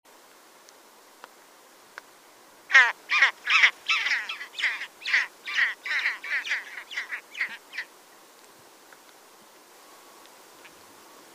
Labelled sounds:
Great Skua (Stercorarius skua)
- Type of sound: call
- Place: Skeidararsandur, Iceland
- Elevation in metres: 10
- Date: 2010-06-08 10:00
- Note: displaying pair at breeding site